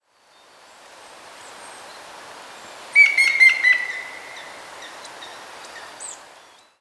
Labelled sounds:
Grey-headed Woodpecker (Picus canus)
- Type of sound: song
- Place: Tychy, Tychy, śląskie, Poland
- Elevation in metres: 300
- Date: 2019-03-03 11:00
- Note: Deciduous forest, high pass filter 1100 Hz, ZOOM H1